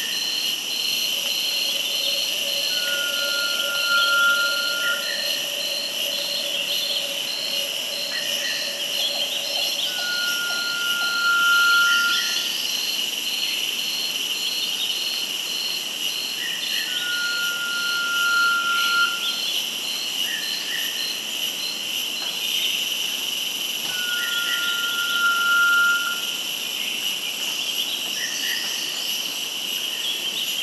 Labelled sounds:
Blue-banded Pitta (Erythropitta arquata)
- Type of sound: song